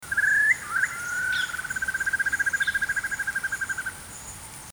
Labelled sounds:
Eurasian Whimbrel (Numenius phaeopus)
- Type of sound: song
- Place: Saloum Delta, Senegal
- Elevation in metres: 10
- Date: 2017-11-09 13:30
- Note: This sounds like an European aquatic bird but I can't seem to remember which